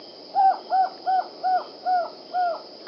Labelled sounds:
Collared Scops Owl (Otus lettia)
- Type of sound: call
- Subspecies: erythrocampe
- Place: Pak Sha O, Sai Kung District, New Territories, Hong Kong, China
- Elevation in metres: 70
- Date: 2020-05-01 00:00
- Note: Evergreen broadleaf secondary forest. Normalised, 10dB NR, 24dB HP 300Hz, 24dB LP 3kHz